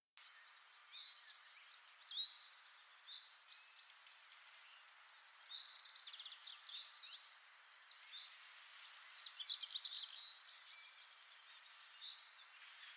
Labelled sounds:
Common Chaffinch (Fringilla coelebs)
- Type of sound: call, song
- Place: Mittelsachsen (near Freiberg), Chemnitz, Sachsen, Germany
- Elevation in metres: 480
- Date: 2020-04-16 18:00
- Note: A few Chaffinches vocalising at sunset in a cultivated part of the municipal woods of Freiberg (Saxony), which is mainly vegetated with spruce